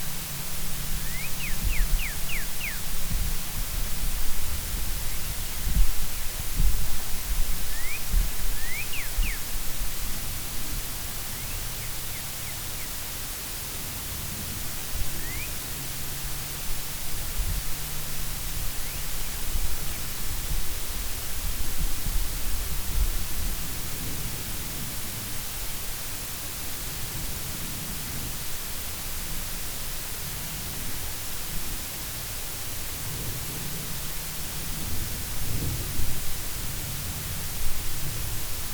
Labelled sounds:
Northern Cardinal (Cardinalis cardinalis)
- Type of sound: song